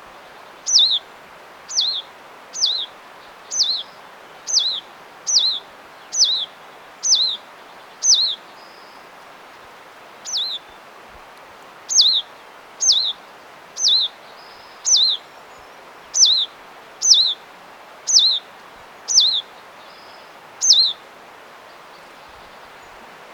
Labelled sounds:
Hutton's Vireo (Vireo huttoni)
- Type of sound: song